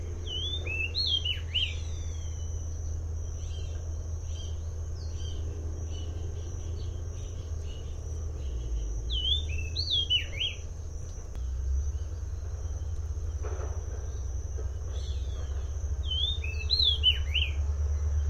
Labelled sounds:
Spot-breasted Wren (Pheugopedius maculipectus)
- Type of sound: song
- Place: Minatitlan, refineria de SAnta Alejandrina, Veracruz, Mexico
- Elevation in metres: 40
- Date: 2015-07-14 09:30
- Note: industrial zone, it's why there are this grave background sound and machine..We are back to a refinery